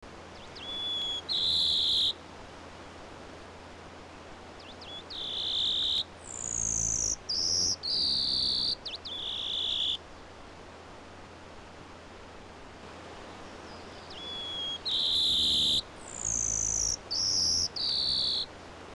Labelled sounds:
Plain-colored Seedeater (Catamenia inornata)
- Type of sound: song
- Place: Tambomachay - near Cusco city, Peru
- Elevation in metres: 3725
- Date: 2008-03-05 09:00